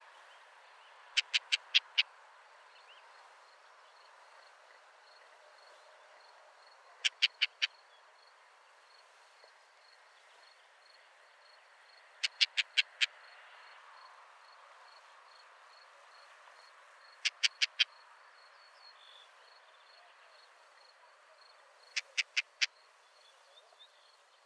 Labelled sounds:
Lesser Grey Shrike (Lanius minor)
- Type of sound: call
- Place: Comuna Niculițel, Județul Tulcea, Romania
- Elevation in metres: 60
- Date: 2014-06-20 10:00